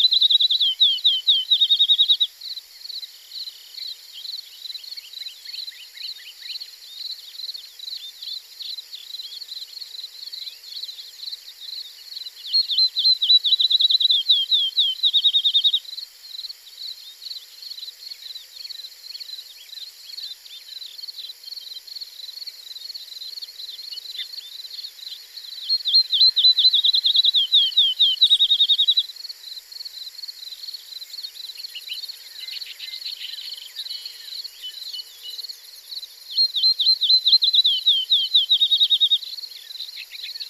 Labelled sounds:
Field Sparrow (Spizella pusilla)
- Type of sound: dawn song